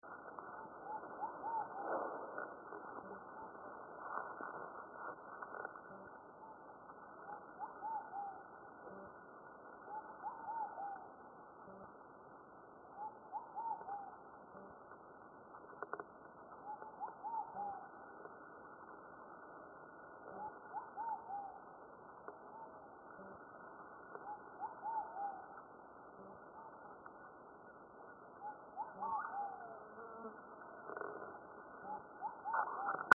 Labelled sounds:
Ruddy Pigeon (Patagioenas subvinacea)
- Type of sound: song
- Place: Ome Ecological Station, Purite River, Amazonas dep. 70 Km N of Leticia, Colombia
- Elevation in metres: 110
- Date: 2009-08-15 07:35
- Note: 2 individuals, one calls from far